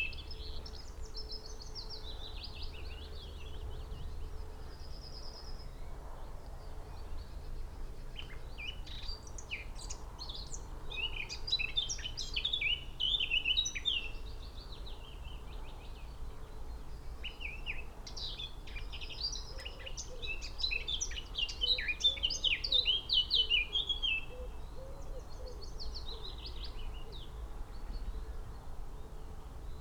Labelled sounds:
Eurasian Blackcap (Sylvia atricapilla)
- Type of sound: song